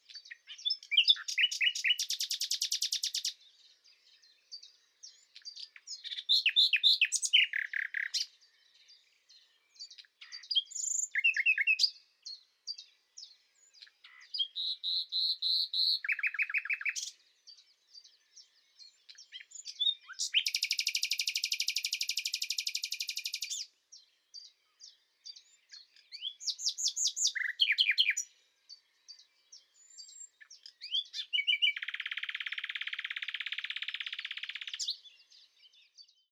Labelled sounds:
Common Nightingale (Luscinia megarhynchos)
- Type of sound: song